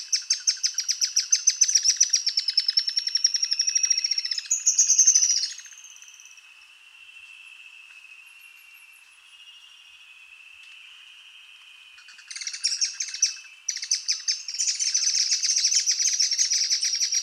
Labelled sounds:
Streak-capped Spinetail (Cranioleuca hellmayri)
- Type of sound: song